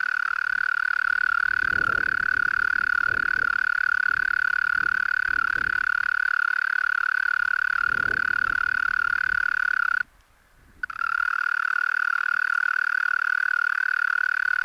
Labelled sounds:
European mole cricket (Gryllotalpa gryllotalpa)
- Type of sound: song